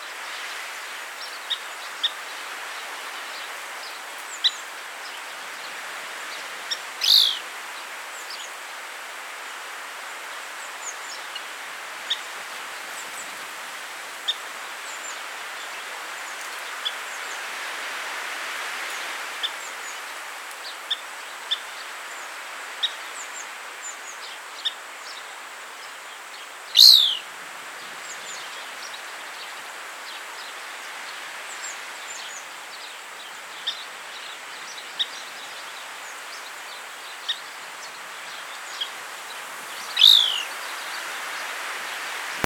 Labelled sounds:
Couch's Kingbird (Tyrannus couchii)
- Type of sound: call